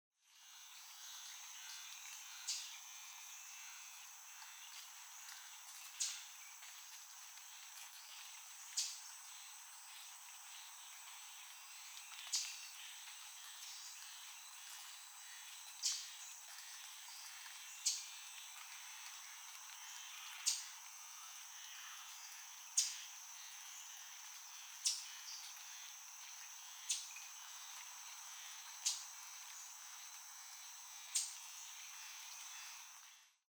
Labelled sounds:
Ovenbird (Seiurus aurocapilla)
- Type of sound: call
- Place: Oak Hammock Trail, Merritt Island NWR, Brevard County, Florida, United States
- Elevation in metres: 0
- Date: 2013-09-03 08:05